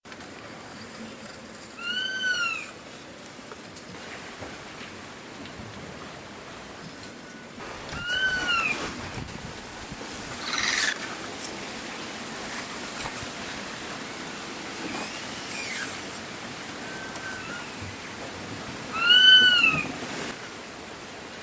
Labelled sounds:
Sunbittern (Eurypyga helias)
- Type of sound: song
- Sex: male
- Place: Barinas, Barinas, Venezuela
- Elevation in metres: 90
- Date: 2009-11-26 06:30